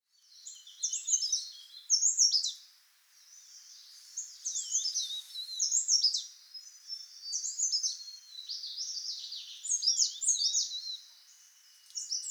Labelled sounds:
Ashy-throated Warbler (Phylloscopus maculipennis)
- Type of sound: song, subsong
- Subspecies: maculipennis
- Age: adult
- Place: Doi Inthanon National Park, Summit, Thailand
- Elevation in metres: 2500
- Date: 2022-04-11 11:30